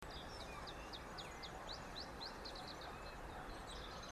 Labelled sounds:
Iberian Chiffchaff (Phylloscopus ibericus)
- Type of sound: song
- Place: Praia Fluvial de Adaufe, Braga, Portugal
- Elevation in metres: 30
- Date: 2019-03-12 1:35